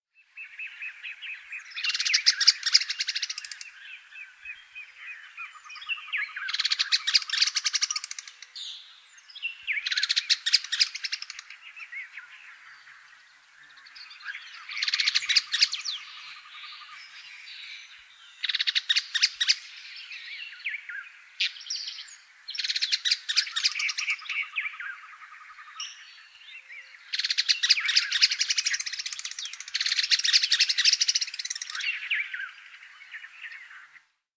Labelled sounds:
Necklaced Spinetail (Synallaxis stictothorax)
- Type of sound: call
- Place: El Limon, Lambayeque, Peru
- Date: 2007-12-25 10:45
- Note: ID certainty 100%. (Archiv. tape 521 side A track 141 seq. B)